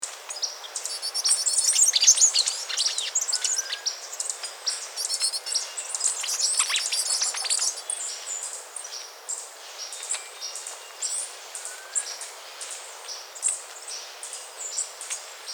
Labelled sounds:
Yellow-thighed Brushfinch (Atlapetes tibialis)
- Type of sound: call
- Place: Sendero Los Quetzales, Chiriqui Province, Panama
- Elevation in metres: 2350
- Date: 2009-03-22 07:50
- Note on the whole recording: these long chattery calls given when members of the small flock flew into the same area of the vegetations they were in